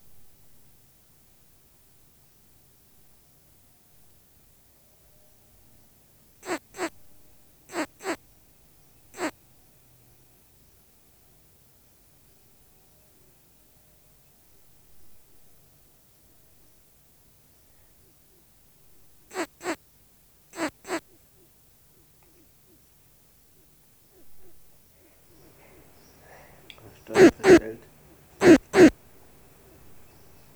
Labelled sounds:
Poecilimon luschani
- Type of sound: calling song